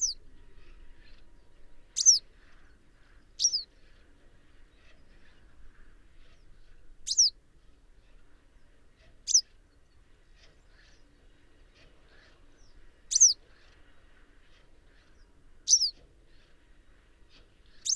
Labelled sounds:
Western Yellow Wagtail (Motacilla flava)